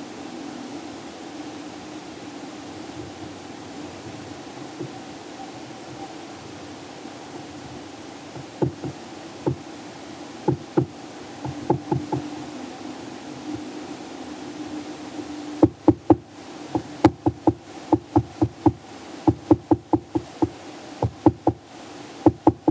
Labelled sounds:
Black Woodpecker (Dryocopus martius)
- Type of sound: drumming